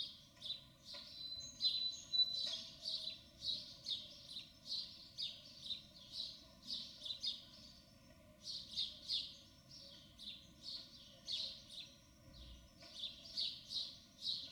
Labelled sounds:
House Sparrow (Passer domesticus)